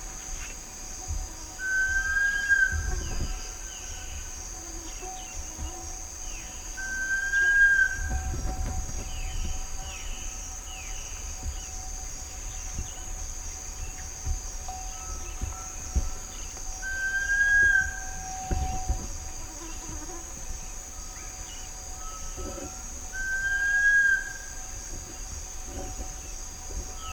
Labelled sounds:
Cinereous Tinamou (Crypturellus cinereus)
- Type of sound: call